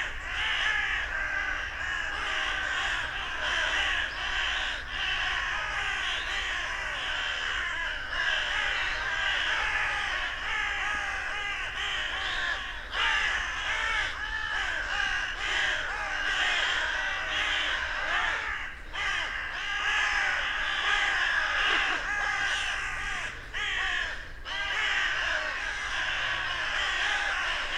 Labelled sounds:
Carrion Crow (Corvus corone)